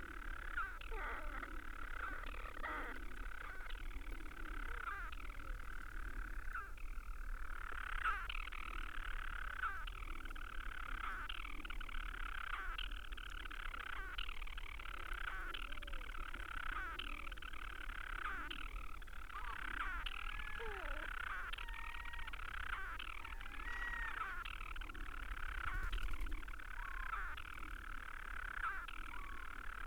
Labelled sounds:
European Storm Petrel (Hydrobates pelagicus)
- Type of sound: song